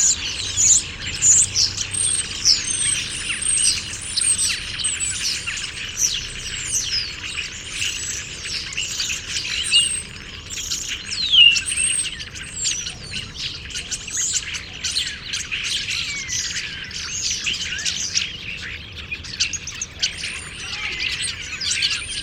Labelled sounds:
Common Starling (Sturnus vulgaris)
- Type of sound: song